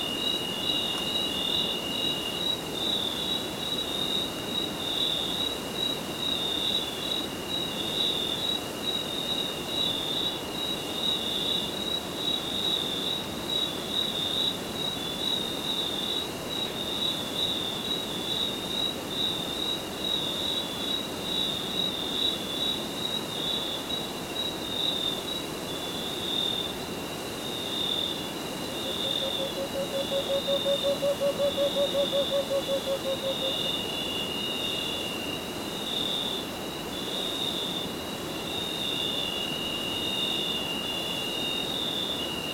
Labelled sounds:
Rufescent Screech Owl (Megascops ingens)
- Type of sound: song